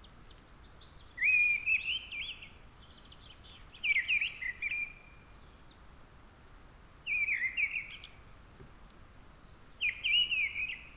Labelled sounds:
Mistle Thrush (Turdus viscivorus)
- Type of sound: song